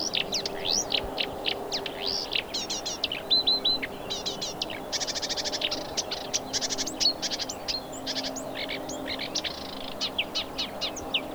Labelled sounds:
Marsh Warbler (Acrocephalus palustris)
- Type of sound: song